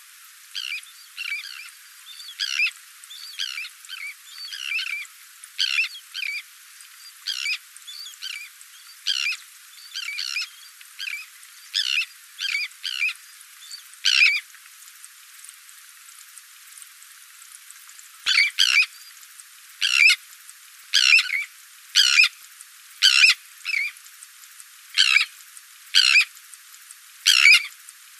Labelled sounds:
Sandwich Tern (Thalasseus sandvicensis)
- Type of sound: flight call
- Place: Sarzeau, Morbihan, Brittany, France
- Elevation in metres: 0
- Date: 2014-07-29 10:00